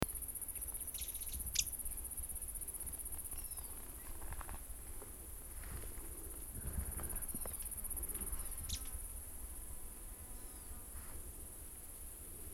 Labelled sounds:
Minas Gerais Tyrannulet (Phylloscartes roquettei)
- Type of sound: song
- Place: Botumirim, Minas Gerais, Brazil
- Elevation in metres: 700
- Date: 2022-02-27 07:00